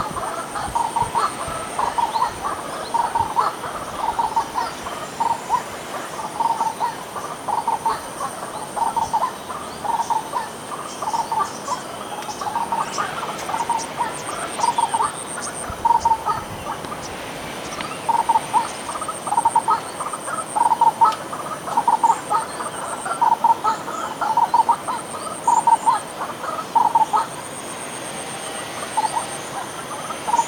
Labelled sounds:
White-breasted Waterhen (Amaurornis phoenicurus)
- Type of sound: call